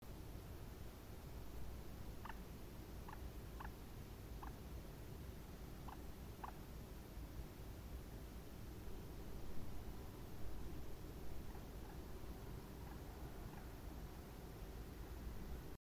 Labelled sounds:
Common Moorhen (Gallinula chloropus)
- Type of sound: call, nocturnal flight call
- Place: Region Hannover (near Uetze), Niedersachsen, Germany
- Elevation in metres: 60
- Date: 2021-03-23 03:00
- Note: NocMig Recording at edge of village. Ideas welcome